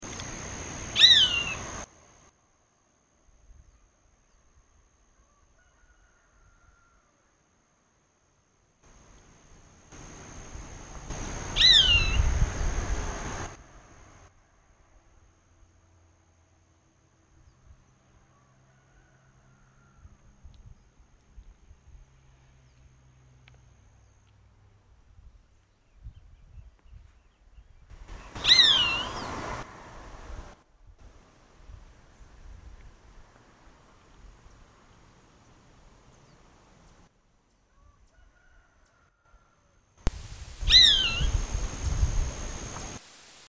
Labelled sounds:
Roadside Hawk (Rupornis magnirostris)
- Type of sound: song
- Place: Viçosa, Minas Gerais, Brazil
- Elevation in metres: 800
- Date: 2011-04-15 10:30